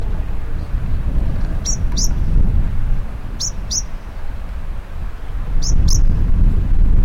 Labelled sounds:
Chinese Beautiful Rosefinch (Carpodacus davidianus)
- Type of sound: call
- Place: Bayandalai, Umnugovi, Mongolia
- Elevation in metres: 2100
- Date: 2016-05-31 08:00